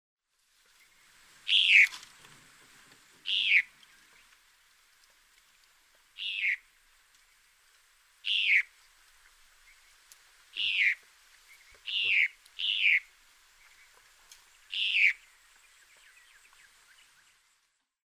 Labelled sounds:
Madagascar Swamp Warbler (Acrocephalus newtoni)
- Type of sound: call
- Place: Lake Kinkony, Mahajanga, Madagascar
- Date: 2012-10-13 08:00